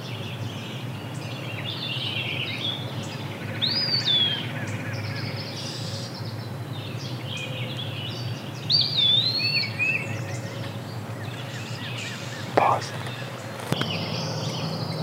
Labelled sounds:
Eastern Wood Pewee (Contopus virens)
- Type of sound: song